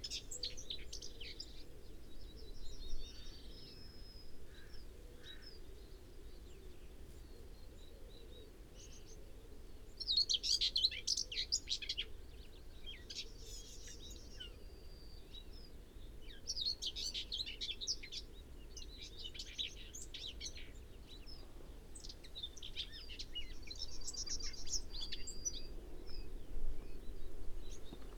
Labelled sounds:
Common Whitethroat (Curruca communis)